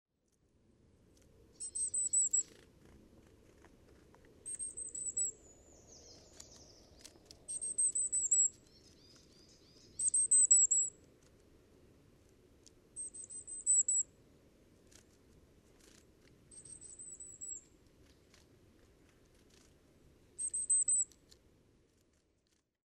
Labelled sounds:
Willow Tit (Poecile montanus)
- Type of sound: call
- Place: Åstarpe mosse, Skåne County, Sweden
- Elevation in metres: 190
- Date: 2022-03-20 07:00